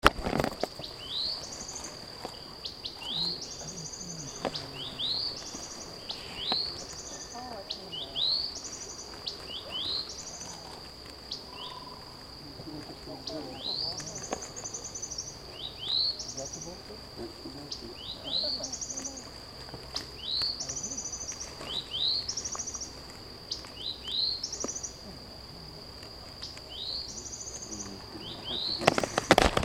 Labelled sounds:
Yellow-breasted Boatbill (Machaerirhynchus flaviventer)
- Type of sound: alarm call
- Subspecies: secundus
- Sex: male
- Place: Kuranda, Queensland, Australia
- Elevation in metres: 360
- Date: 2013-09-23 08:30
- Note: A very jazzed male, responded very strongly to brief playback